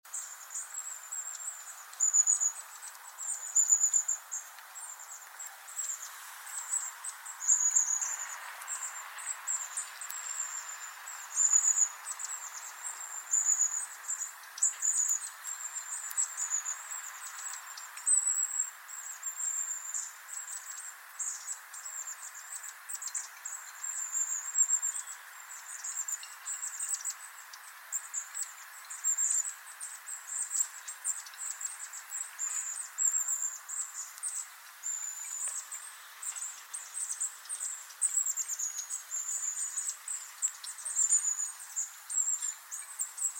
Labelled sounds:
Long-tailed Tit (Aegithalos caudatus)
- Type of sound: flight call
- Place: Calçada de Monte Castro, São Vicente, Braga, Portugal
- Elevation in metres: 180
- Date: 2022-10-11 16:07